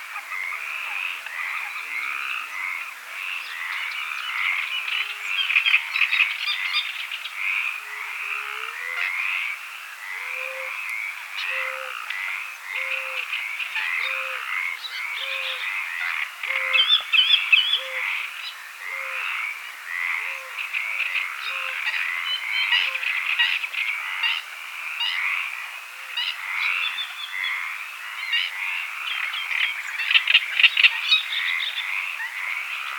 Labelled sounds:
Great Reed Warbler (Acrocephalus arundinaceus)
- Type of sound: song